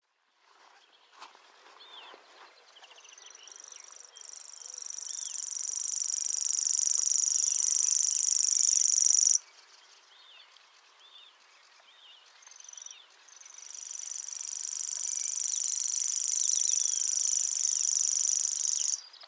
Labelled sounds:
Common Grasshopper Warbler (Locustella naevia)
- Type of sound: song
- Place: Bro, Upplands-Bro Municipality, Stockholms län, Sweden
- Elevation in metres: 10
- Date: 2021-05-22 10:00